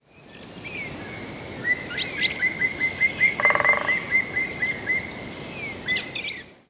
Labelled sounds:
Black Woodpecker (Dryocopus martius)
- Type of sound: song
- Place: Uppsala, Uppsala County, Sweden
- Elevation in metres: 40
- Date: 2022-04-11 06:45